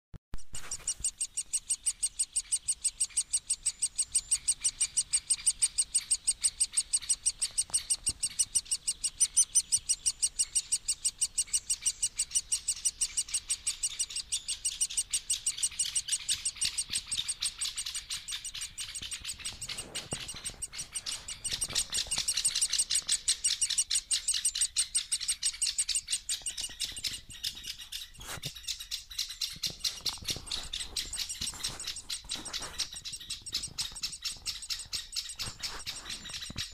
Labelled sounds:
Great Spotted Woodpecker (Dendrocopos major)
- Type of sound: alarm call
- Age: juvenile
- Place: Brandenburg (near Rietz-Neuendorf), Brandenburg, Germany
- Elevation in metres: 60
- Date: 2017-05-16 05:00
- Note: Juveniles in tree hole and alarm call pair of adults near of the nest